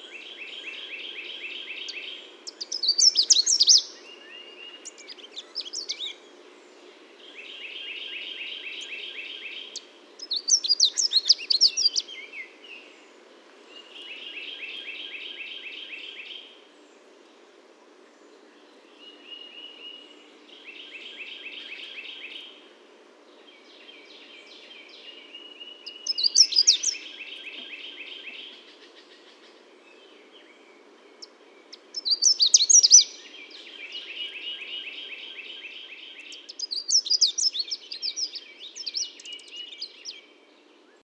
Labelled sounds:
Canada Warbler (Cardellina canadensis)